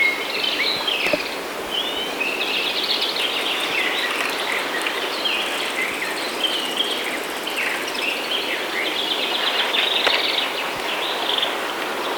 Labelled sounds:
Garden Warbler (Sylvia borin)